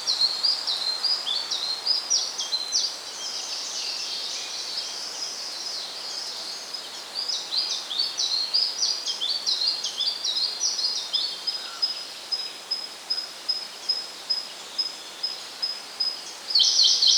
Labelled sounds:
Common Chiffchaff (Phylloscopus collybita)
- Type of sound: song